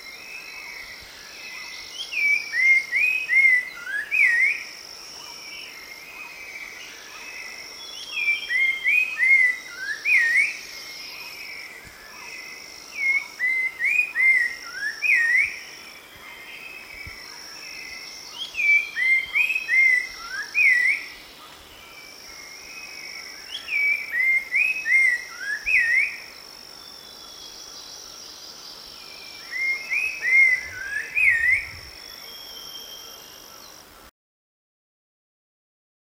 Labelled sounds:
Red-faced Liocichla (Liocichla phoenicea)
- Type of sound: song